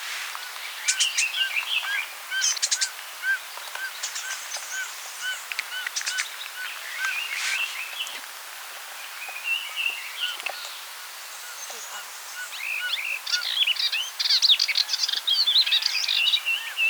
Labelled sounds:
Short-toed Snake Eagle (Circaetus gallicus)
- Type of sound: flight call
- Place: Poussan, Hérault, Occitanie, France
- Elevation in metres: 50
- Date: 2017-05-25 17:00